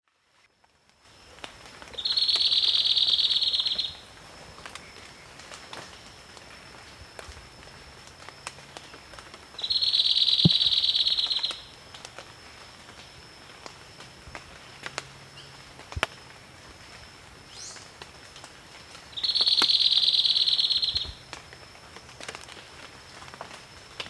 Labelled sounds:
Scalloped Antbird (Myrmoderus ruficauda)
- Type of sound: song
- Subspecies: soror
- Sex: male
- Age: adult
- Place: ESEC de Murici, Murici-AL, Alagoas, Brazil
- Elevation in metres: 600
- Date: 2019-10-18 06:30